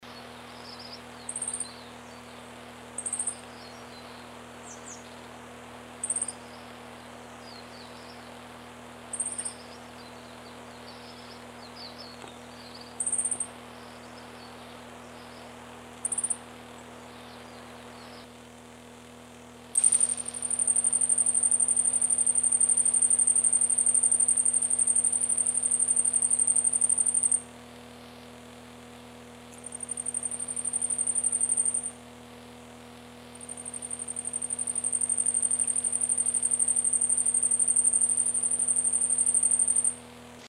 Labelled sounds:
Asian Stubtail (Urosphena squameiceps)
- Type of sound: call, song
- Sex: male
- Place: Bychikha, Khabarovsky District, Khabarovsk Krai, Russian Federation
- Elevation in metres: 80
- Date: 1994-05-20 17:30